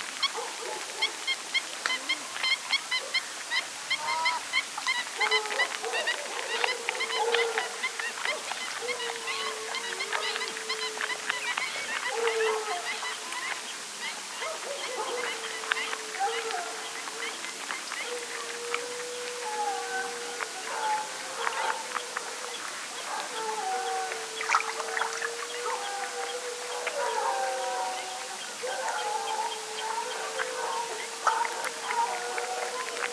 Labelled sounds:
Black-winged Stilt (Himantopus himantopus)